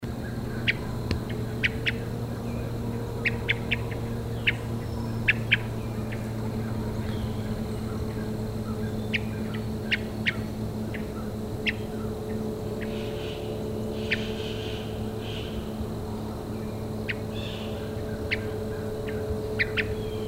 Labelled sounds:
Hermit Thrush (Catharus guttatus)
- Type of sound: call
- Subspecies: faxoni
- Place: Seven Islands Wildlife Refuge, Knoxville, Tennessee, United States
- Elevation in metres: 200
- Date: 2011-10-26